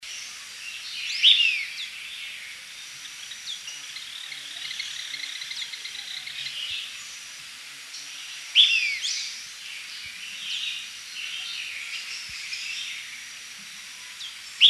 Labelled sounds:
Tropical Pewee (Contopus cinereus)
- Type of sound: call, song
- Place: Serra do Ouro, Estação Ecológica de Murici, Murici, Alagoas, Brazil
- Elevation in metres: 480
- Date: 2002-10-06 6:25
- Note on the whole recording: DCB 423-9